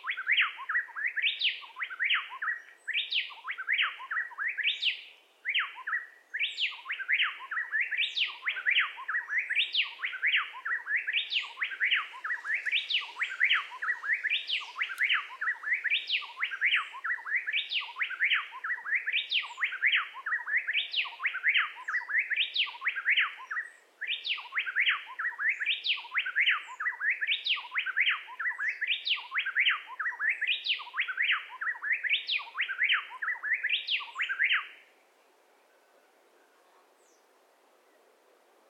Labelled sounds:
Plain-tailed Wren (Pheugopedius euophrys)
- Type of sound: duet